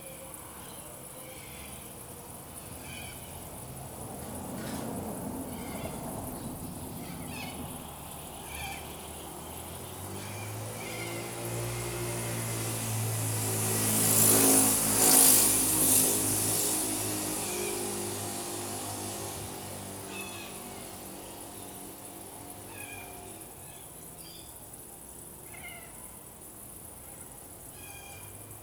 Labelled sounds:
Little Corella (Cacatua sanguinea)
- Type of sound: call